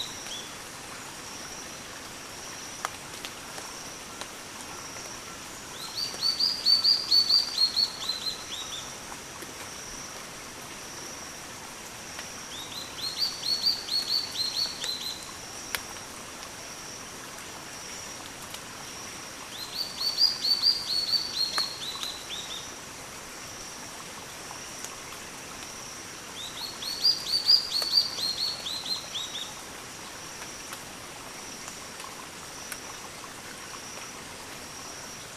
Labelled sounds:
Spot-backed Antbird (Hylophylax naevius)
- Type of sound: song